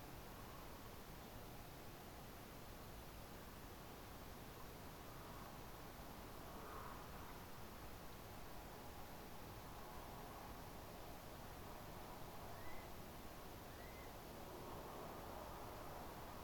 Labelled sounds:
Little Grebe (Tachybaptus ruficollis)
- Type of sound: nocturnal flight call